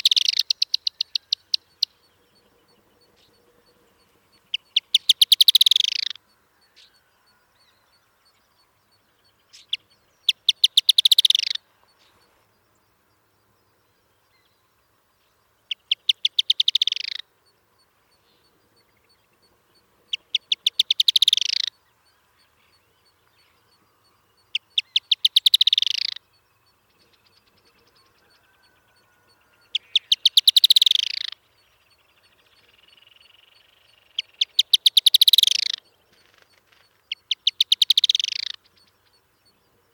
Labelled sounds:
Firewood-gatherer (Anumbius annumbi)
- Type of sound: song